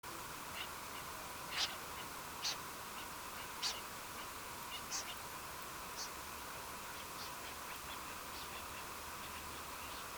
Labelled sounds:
Pin-tailed Snipe (Gallinago stenura)
- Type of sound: flight call
- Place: Khasanskiy rayon, Primorskiy kray, Russian Federation
- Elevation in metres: 130
- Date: 2015-05-08 20:30